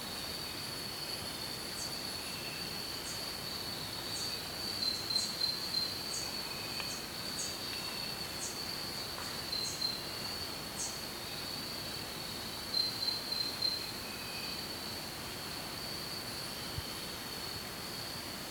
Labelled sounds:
Wattled Guan (Aburria aburri)
- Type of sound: song